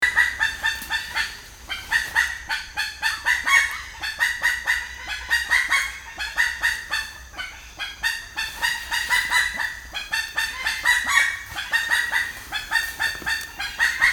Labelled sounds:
Grey-cowled Wood Rail (Aramides cajaneus)
- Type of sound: call
- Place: PNN Los Katíos (sector Sautatá), Riosucio, Chocó, Colombia
- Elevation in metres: 10
- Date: 2018-01-29 09:00
- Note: Seen and IDed by Juan David Ramirez